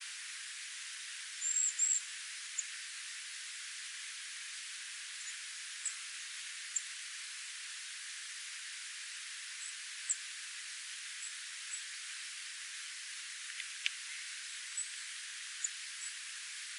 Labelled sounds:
Willow Tit (Poecile montanus)
- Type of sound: call
- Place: Siebentischwald, Augsburg, Bavarian Swabia, Bavaria, Germany
- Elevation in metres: 500
- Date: 2014-12-15 11:00